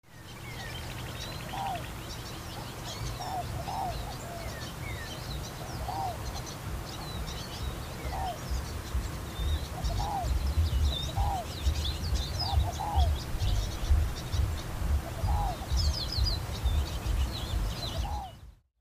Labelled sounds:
Inca Dove (Columbina inca)
- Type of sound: Display calls
- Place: Neals Lodges, Concan, TX, United States